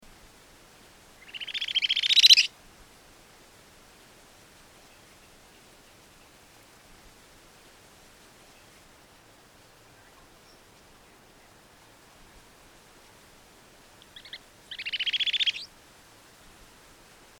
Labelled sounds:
White-chinned Thistletail (Asthenes fuliginosa)
- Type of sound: song
- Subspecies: peruviana
- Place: Abra Barro Negro, Amazonas, Peru
- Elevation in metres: 3600
- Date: 2012-10-29 08:45
- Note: natural vocalization; song from one of a pair of birds moving around the edge of a patch of elfin forest surrounded by wet puna grassland